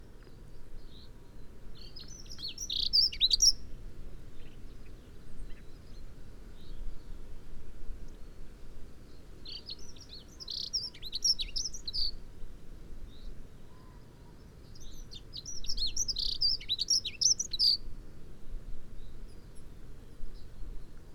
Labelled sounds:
Dunnock (Prunella modularis)
- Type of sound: call, song
- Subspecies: occidentalis
- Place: Ryedale District, (near Helperthorpe), North Yorkshire, England, United Kingdom
- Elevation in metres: 90
- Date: 2019-03-09 06:39